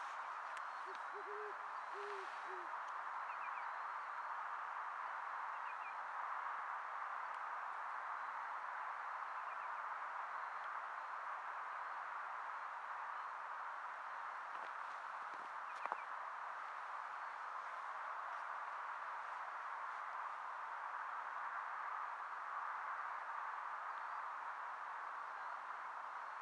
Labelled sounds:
Great Horned Owl (Bubo virginianus)
- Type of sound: song